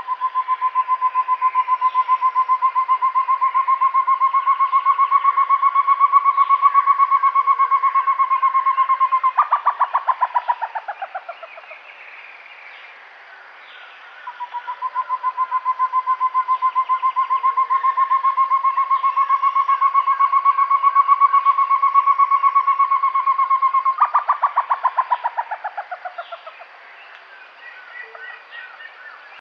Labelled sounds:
Short-tailed Antthrush (Chamaeza campanisona)
- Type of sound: song